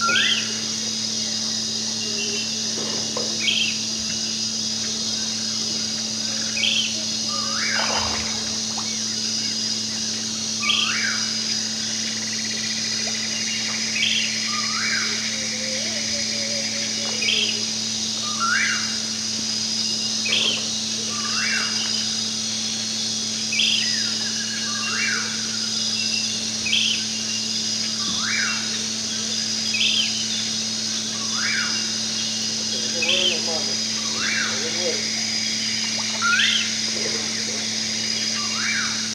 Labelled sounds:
Short-tailed Nighthawk (Lurocalis semitorquatus)
- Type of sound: call